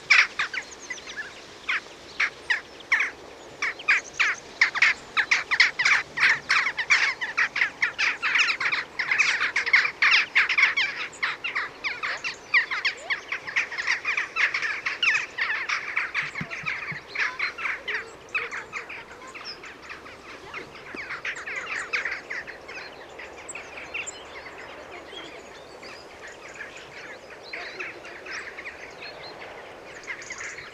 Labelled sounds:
Western Jackdaw (Coloeus monedula)
- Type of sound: flight call
- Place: Carolles, Manche, Normandie, France
- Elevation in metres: 40
- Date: 2021-10-23 09:00